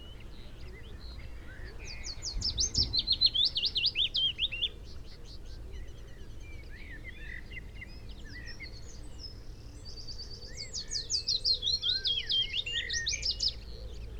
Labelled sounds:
Willow Warbler (Phylloscopus trochilus)
- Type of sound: song